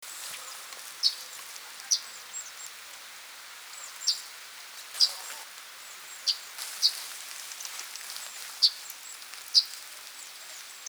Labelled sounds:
Yellowhammer (Emberiza citrinella)
- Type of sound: call
- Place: Potoczek, Kłodzko County, Lower Silesian Voivodeship, Poland
- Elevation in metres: 700
- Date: 2018-01-18 14:00